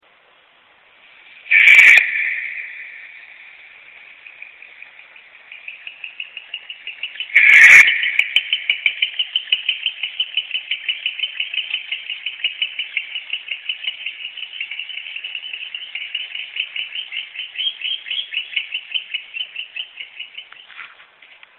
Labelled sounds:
American Barn Owl (Tyto furcata)
- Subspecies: tuidara
- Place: Leopoldo de Bulhões - Goiás, Brazil
- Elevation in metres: 940
- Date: 2009-06-03 05:00
- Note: Adulto e juvenil seguindo para seu pouso diurno - Fragmentos de cerrado